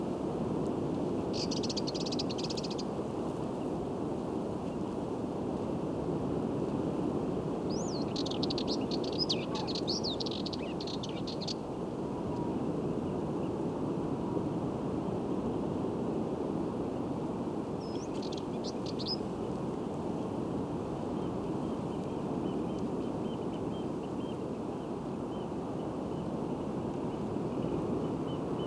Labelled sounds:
Sardinian Warbler (Curruca melanocephala)
- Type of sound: call, song
- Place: Le Grau du Roi, France
- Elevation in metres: 0
- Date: 2018-03-31 07:00